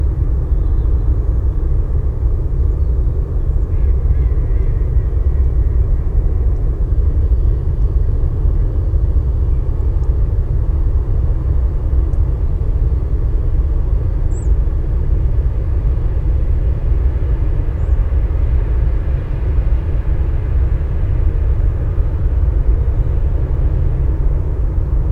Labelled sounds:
Hawfinch (Coccothraustes coccothraustes)
- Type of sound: nocturnal flight call
- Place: Devesa de L'Albufera, Valencia, Spain
- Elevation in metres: 0
- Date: 2021-10-29 07:45